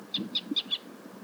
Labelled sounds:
Montagu's Harrier (Circus pygargus)
- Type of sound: call
- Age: adult
- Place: Arrondissement de Périgueux (near Chanterac), Dordogne, Nouvelle-Aquitaine, France
- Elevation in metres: 130
- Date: 2024-03-19 23:50